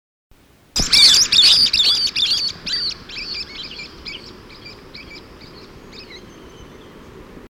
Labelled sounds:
White-collared Swift (Streptoprocne zonaris)
- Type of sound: flight call
- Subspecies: subtropicalis
- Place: Napo: pass of Cord. de los Guacamayos, Ecuador
- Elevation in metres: 2300
- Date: 1991-12-19 6:38